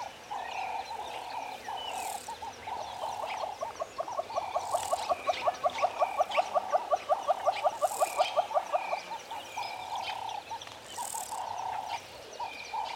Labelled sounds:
Southern Yellow-billed Hornbill (Tockus leucomelas)
- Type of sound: duet